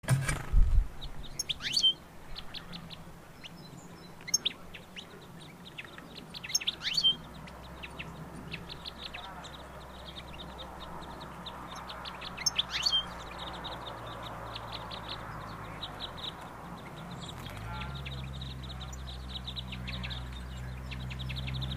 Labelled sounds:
European Goldfinch (Carduelis carduelis)
- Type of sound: call, flight call, song
- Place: refugio de la serpiente, estepa, Sevilla, Andalucía, Spain
- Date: 2015-01-10